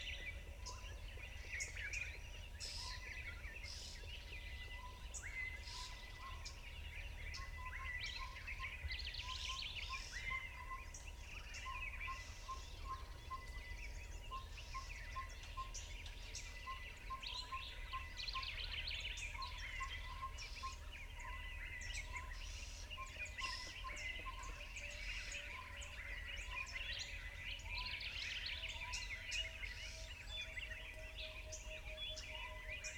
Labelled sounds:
Southern Boubou (Laniarius ferrugineus)
- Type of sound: call
- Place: Tembe Elephant Park, South Africa
- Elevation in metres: 60
- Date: 2022-09-10 06:30